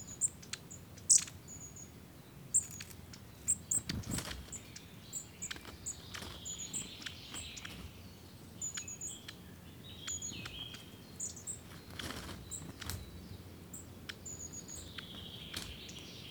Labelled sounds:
Long-tailed Tit (Aegithalos caudatus)